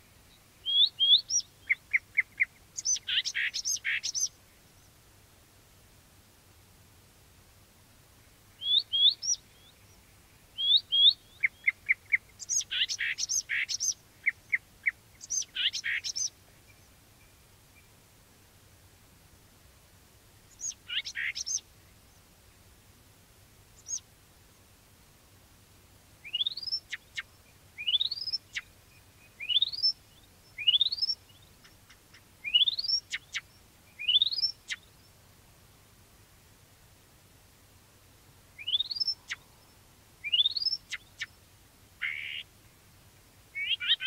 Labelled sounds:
Blyth's Reed Warbler (Acrocephalus dumetorum)